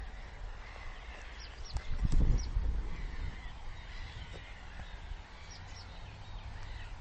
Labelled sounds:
Barn Swallow (Hirundo rustica)
- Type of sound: call, flight call
- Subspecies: rustica
- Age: adult
- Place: Gmina Kęty (near Bielany), Powiat oświęcimski, Małopolskie, Poland
- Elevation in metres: 260
- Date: 2021-05-11 19:29
- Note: flying with Sand martins in sand mine. Colony of gulls and terns was nearby